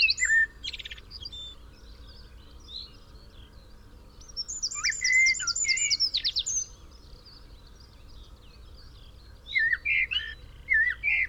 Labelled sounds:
Common Blackbird (Turdus merula)
- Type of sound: song